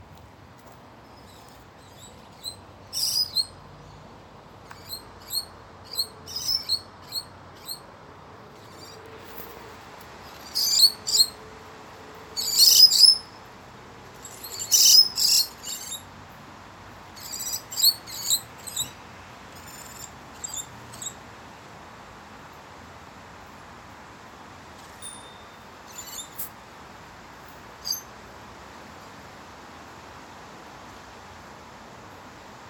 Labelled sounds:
Musk Lorikeet (Glossopsitta concinna)
- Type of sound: call
- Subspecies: concinna
- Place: Milsons Point Station (near Milsons Point), North Sydney Council, New South Wales, Australia
- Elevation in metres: 40
- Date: 2023-03-17 18:24